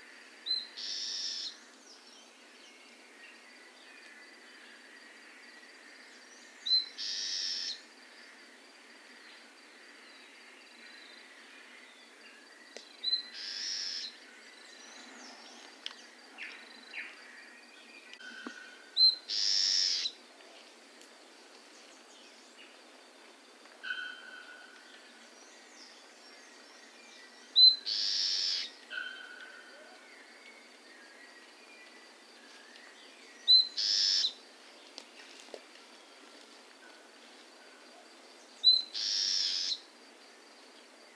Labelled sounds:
Ochre-rumped Antbird (Drymophila ochropyga)
- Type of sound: song